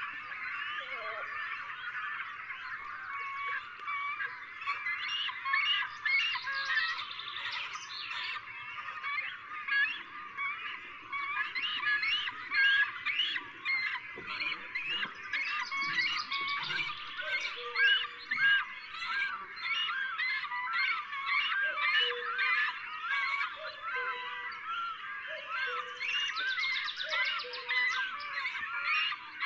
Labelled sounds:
Great Cormorant (Phalacrocorax carbo)